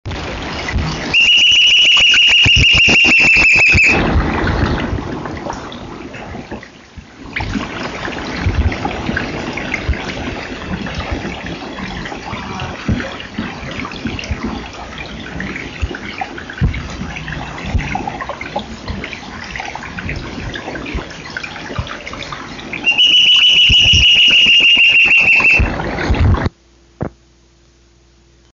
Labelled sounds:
Western Fire-eye (Pyriglena maura)
- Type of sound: song
- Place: ACP Abra Patricia-Alto Nieva, San Martín, Peru
- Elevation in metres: 2000
- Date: 2006-09-01 10:30